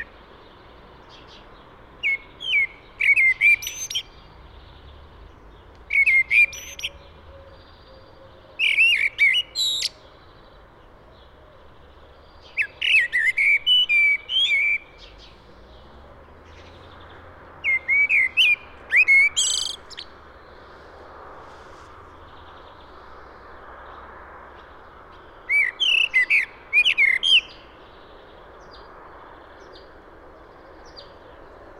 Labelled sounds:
Common Blackbird (Turdus merula)
- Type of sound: song